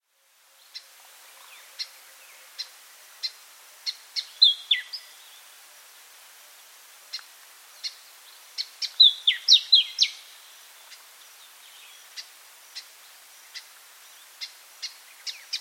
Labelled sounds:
Grey Sunbird (Cyanomitra veroxii)
- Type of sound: song
- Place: Shaw Park, Bathurst District, Eastern Cape, South Africa
- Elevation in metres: 70
- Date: 2019-10-19 08:06
- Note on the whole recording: Calling from a tall tree at the edge of a forest in a valley